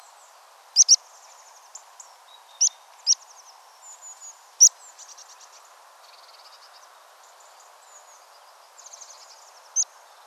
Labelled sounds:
Meadow Pipit (Anthus pratensis)
- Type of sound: flight call
- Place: Forêt de Sénart (near Montgeron), Essonne, Île-de-France, France
- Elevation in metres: 90
- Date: 2004-10-01 09:28